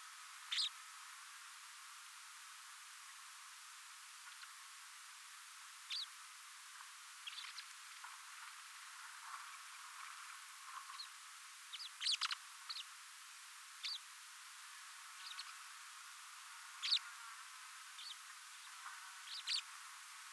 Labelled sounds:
Mountain Parakeet (Psilopsiagon aurifrons)